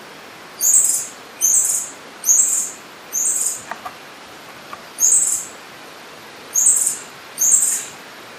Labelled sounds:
White-chinned Sapphire (Chlorestes cyanus)
- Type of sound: song
- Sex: male
- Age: adult
- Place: Reserva Natural da Vale - Linhares, Espirito Santo, Brazil
- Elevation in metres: 70
- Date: 2019-10-18 15:28